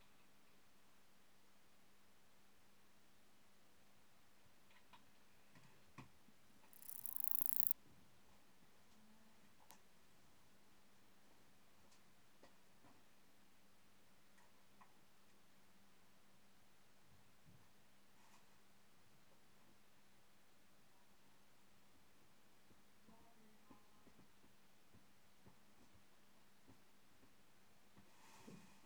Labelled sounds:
Prenj Meadow Bush-cricket (Metrioptera prenjica)
- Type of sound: calling song
- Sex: male
- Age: adult
- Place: Andrijevica, Komovi, Kom Vasojevicki, Montenegro
- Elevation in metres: 2280
- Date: 2017-08-28 18:58
- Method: studio recording
- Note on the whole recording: Male B, Leg. R.P.W.H. Felix